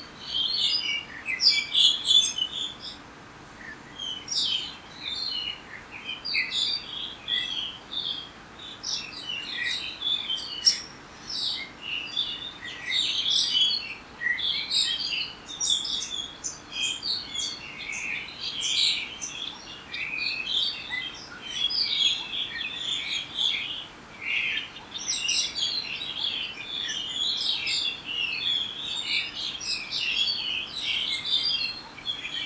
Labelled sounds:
Black-collared Starling (Gracupica nigricollis)
- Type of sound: song